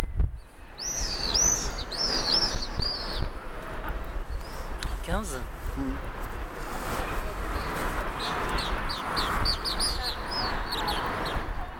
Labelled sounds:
Pallid Swift (Apus pallidus)
- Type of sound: flight call
- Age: adult
- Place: Blagnac (near Toulouse), Haute-Garonne, Occitanie, France
- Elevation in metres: 140
- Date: 2020-06-10 21:00